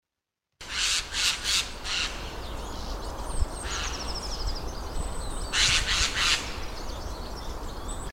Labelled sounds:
Eurasian Jay (Garrulus glandarius)
- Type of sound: alarm call
- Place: Mecklenburg-Vorpommern (near Wackerow), Mecklenburg-Vorpommern, Germany
- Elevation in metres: 10
- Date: 2017-02-17 14:00